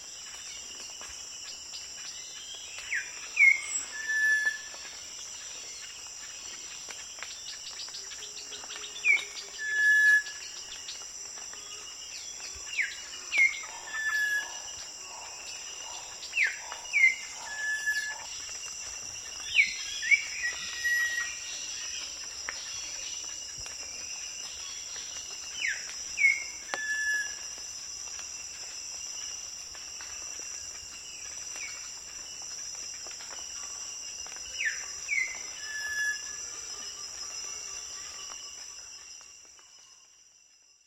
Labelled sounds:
Brown Illadopsis (Illadopsis fulvescens)
- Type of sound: song